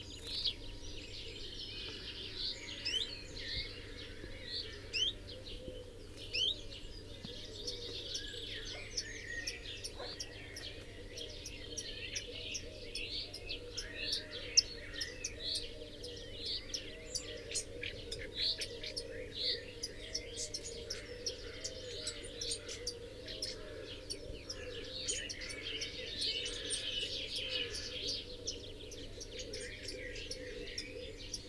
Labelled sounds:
Common Chiffchaff (Phylloscopus collybita)
- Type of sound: call